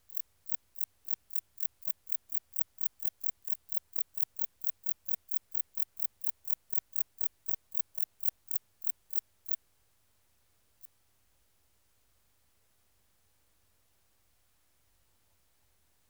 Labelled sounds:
Bog Bush-cricket (Metrioptera brachyptera)
- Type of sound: calling song